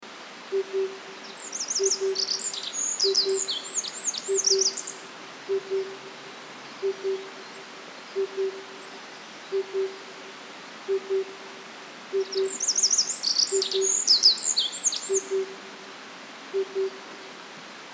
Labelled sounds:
Eurasian Wren (Troglodytes troglodytes)
- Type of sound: song
- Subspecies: fumigatus
- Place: Sekihoku Pass, Kitami, Hokkaido Prefecture, Japan
- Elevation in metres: 1000
- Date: 2013-06-22 12:05